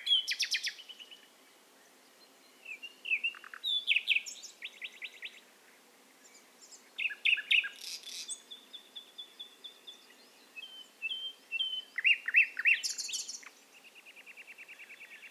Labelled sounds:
Common Nightingale (Luscinia megarhynchos)
- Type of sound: song